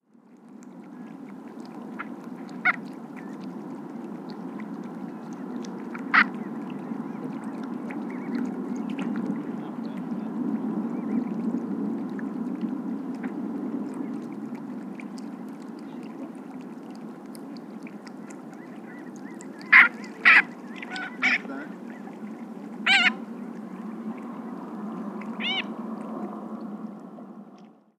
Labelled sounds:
Marbled Godwit (Limosa fedoa)
- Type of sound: call
- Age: adult
- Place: Morro Bay Water Access (near Morro Bay), San Luis Obispo County, California, United States
- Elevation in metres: 0
- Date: 2021-12-26 10:12